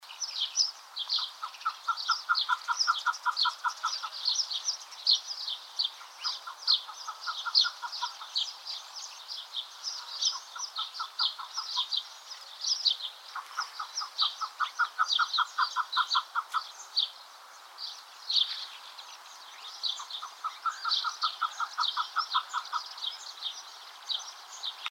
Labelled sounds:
Chukar Partridge (Alectoris chukar)
- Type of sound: song
- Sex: male
- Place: Pissouri, Limassol, Cyprus
- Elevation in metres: 40
- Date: 2022-04-21 08:00